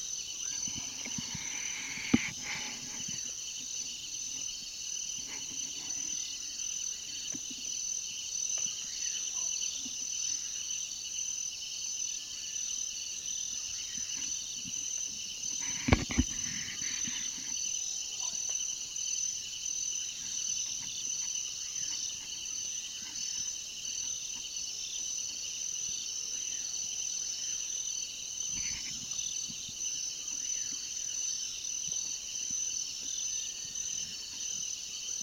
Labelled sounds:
Great Potoo (Nyctibius grandis)